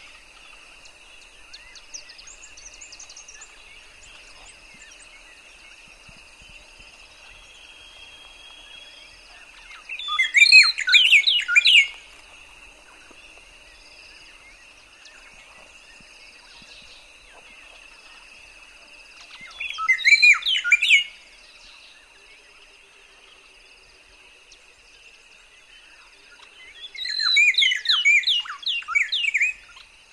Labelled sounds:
White-browed Robin-Chat (Cossypha heuglini)